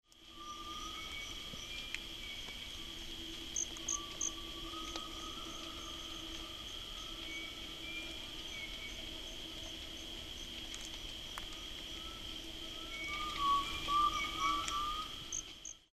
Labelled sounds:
Pavonine Cuckoo (Dromococcyx pavoninus)
- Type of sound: song
- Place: Posse, Goiás, Brazil
- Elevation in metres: 800
- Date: 2013-08-27 19:30
- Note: The bird was very far away